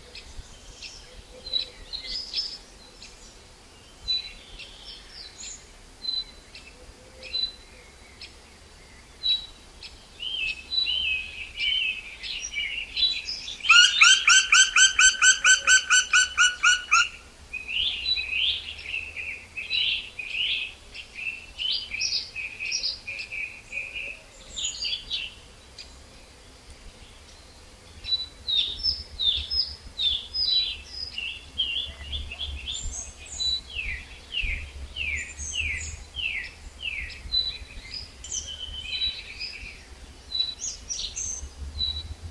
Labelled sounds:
Black Woodpecker (Dryocopus martius)
- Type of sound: song